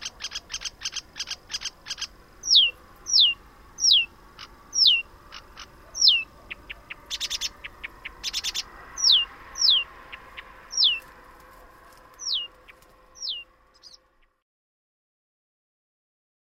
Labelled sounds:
Blyth's Reed Warbler (Acrocephalus dumetorum)
- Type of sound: song